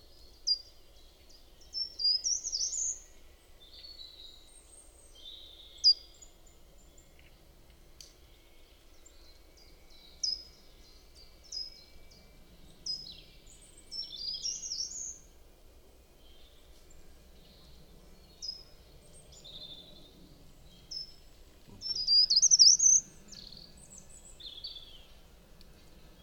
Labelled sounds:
Short-toed Treecreeper (Certhia brachydactyla)